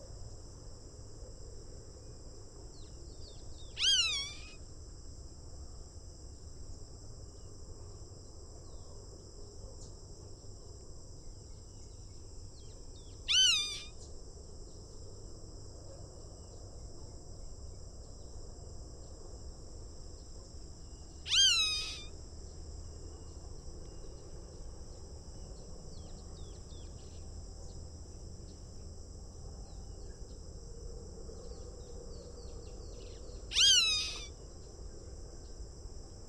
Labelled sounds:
Roadside Hawk (Rupornis magnirostris)
- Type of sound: call